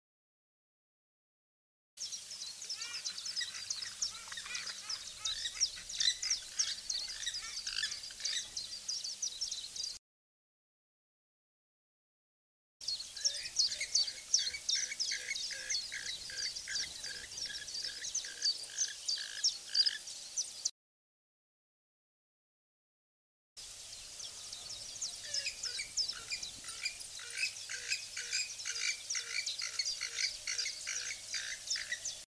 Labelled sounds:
Western Swamphen (Porphyrio porphyrio)
- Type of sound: call